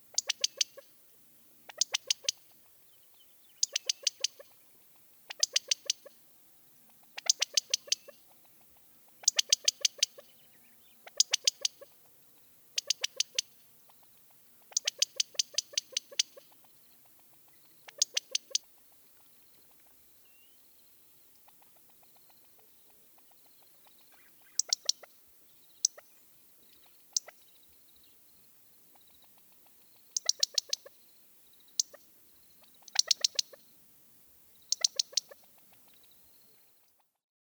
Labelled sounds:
California Quail (Callipepla californica)
- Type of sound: call